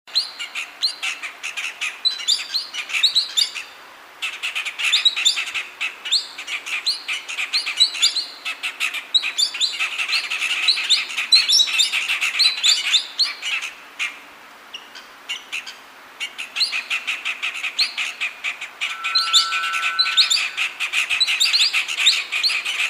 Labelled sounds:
Golden-tufted Mountain Grackle (Macroagelaius imthurni)
- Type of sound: call
- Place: La Escalera, Bolívar, Venezuela
- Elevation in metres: 1400
- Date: 2009-03-20